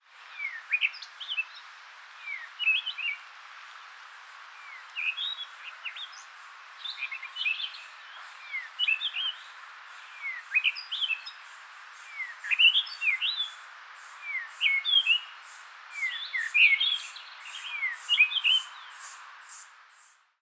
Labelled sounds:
Cape Robin-Chat (Cossypha caffra)
- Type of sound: song
- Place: Cape Town, Cape Town, Western Cape, South Africa
- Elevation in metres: 140
- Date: 2015-10-21 15:30